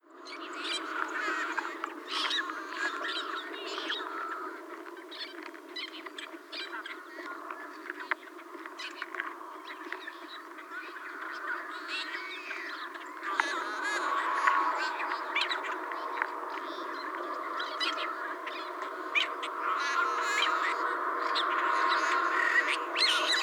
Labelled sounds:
Tricolored Blackbird (Agelaius tricolor)
- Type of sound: call, song
- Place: Maricopa, Kern County, California, United States
- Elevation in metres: 850
- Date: 2016-04-02 15:45
- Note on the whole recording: small flock of 50 to 75 birds in tree near derelict gas station